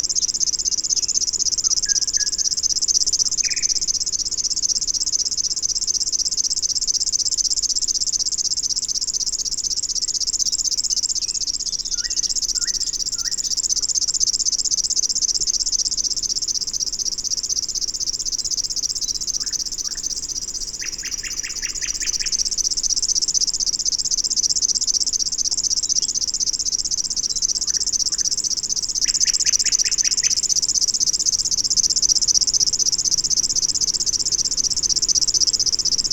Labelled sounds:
River Warbler (Locustella fluviatilis)
- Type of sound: song